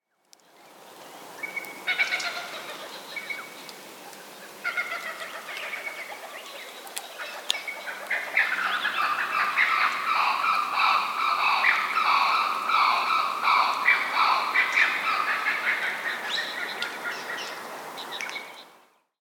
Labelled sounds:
Blue-winged Kookaburra (Dacelo leachii)
- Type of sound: song
- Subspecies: leachii
- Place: Litchfield Park, Northern Territory, Australia
- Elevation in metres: 80
- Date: 2012-10-25 08:00